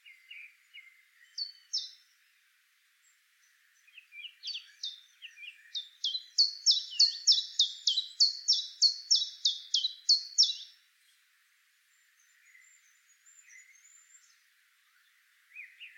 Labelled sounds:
Common Chiffchaff (Phylloscopus collybita)
- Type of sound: song
- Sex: male
- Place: Ruotila, Kouvola, Kymenlaakso, Finland
- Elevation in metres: 40
- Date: 2016-04-29 18:14